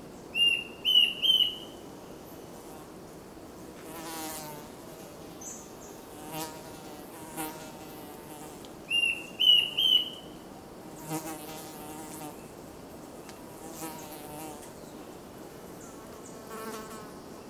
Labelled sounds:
Cundinamarca Antpitta (Grallaria kaestneri)
- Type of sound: song